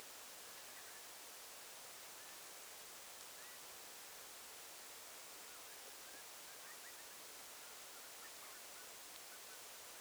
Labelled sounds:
Eurasian Curlew (Numenius arquata)
- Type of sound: nocturnal flight call
- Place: Arrondissement de Dijon (near Grancey-le-Château-Neuvelle), Côte-d'Or, Bourgogne-Franche-Comté, France
- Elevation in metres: 440
- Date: 2022-04-10 01:30